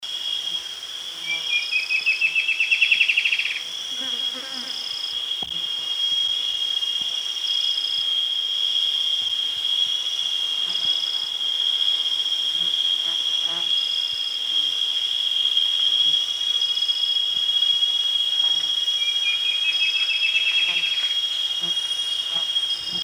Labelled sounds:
Pygmy Antwren (Myrmotherula brachyura)
- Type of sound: song
- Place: Cristalino Jungle Lodge, MT, Brazil
- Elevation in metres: 260
- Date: 1997-09-01 10:22